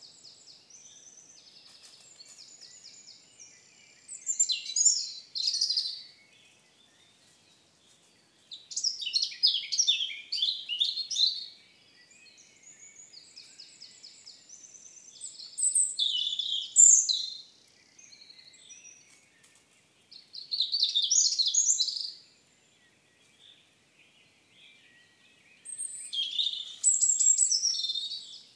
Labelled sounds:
European Robin (Erithacus rubecula)
- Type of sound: song